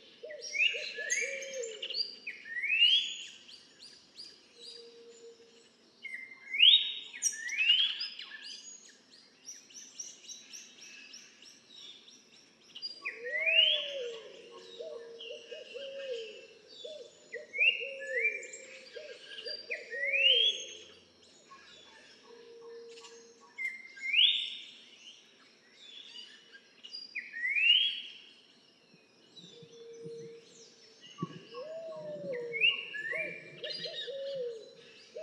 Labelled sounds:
Cinnamon-bellied Saltator (Saltator grandis)